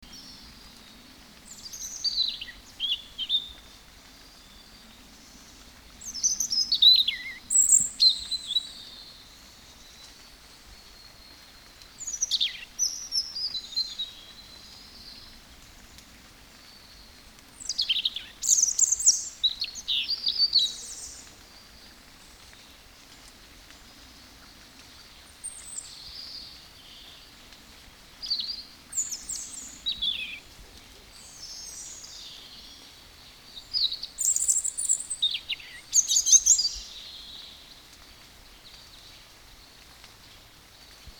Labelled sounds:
European Robin (Erithacus rubecula)
- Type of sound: song
- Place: Forêt Domaniale de Compiègne (near Morienval), Oise, Picardy, France
- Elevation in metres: 110
- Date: 1993-09-26 17:30